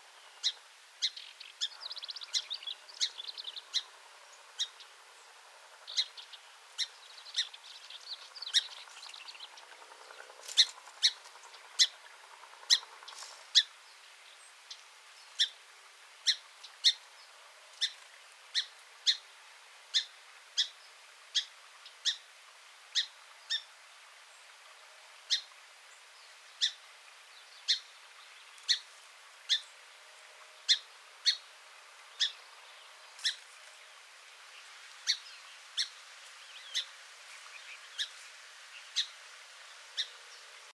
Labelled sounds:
Song Sparrow (Melospiza melodia)
- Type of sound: call